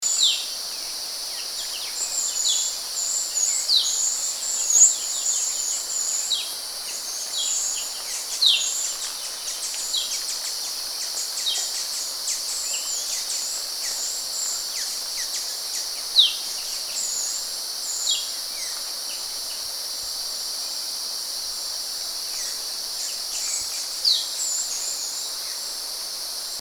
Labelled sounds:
Finsch's Pygmy Parrot (Micropsitta finschii)
- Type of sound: call
- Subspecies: nanina
- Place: c2km SW of Tiratonga, Isabel Province, Solomon Islands
- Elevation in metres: 650
- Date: 2015-09-24 20:05